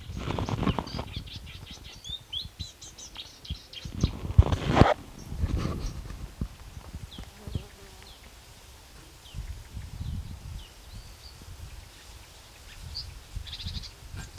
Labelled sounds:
Marsh Warbler (Acrocephalus palustris)
- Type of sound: song